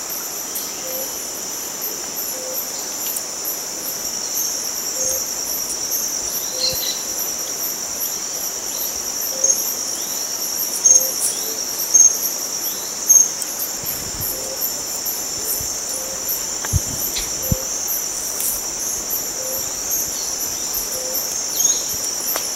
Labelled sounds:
Blue Ground Dove (Claravis pretiosa)
- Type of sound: song